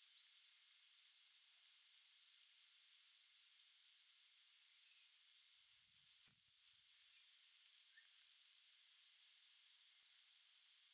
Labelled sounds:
Olive-backed Pipit (Anthus hodgsoni)